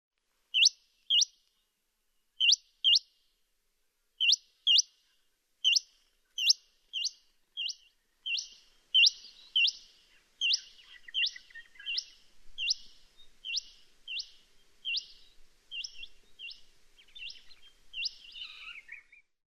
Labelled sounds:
Mulga Parrot (Psephotellus varius)
- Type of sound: call
- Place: Patchewollock Bushland Reserve, Victoria, Australia
- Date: 2023-10-18 09:00